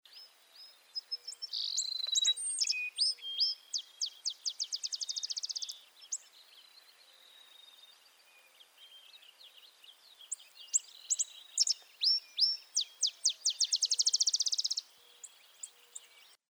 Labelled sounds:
Botteri's Sparrow (Peucaea botterii)
- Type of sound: flight song, song
- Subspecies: arizonae
- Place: Buenos Aires National Wildlife Refuge, Pima County, Arizona, United States
- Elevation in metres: 1000
- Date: 2010-08-11 05:52
- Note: second song given in flight; Individual No 3, 3rd cut